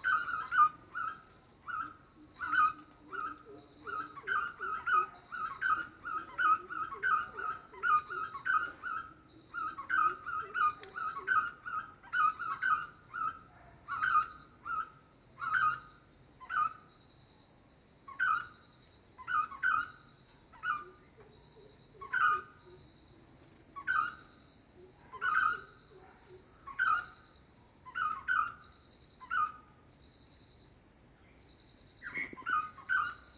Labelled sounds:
Yellow-fronted Barbet (Psilopogon flavifrons)